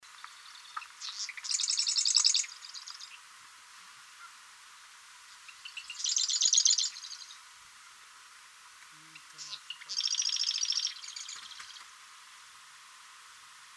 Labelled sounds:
Marsh Wren (Cistothorus palustris)
- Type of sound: song
- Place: Ohio, Ottawa NWR, United States
- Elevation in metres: 170
- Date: 2016-05-14 14:00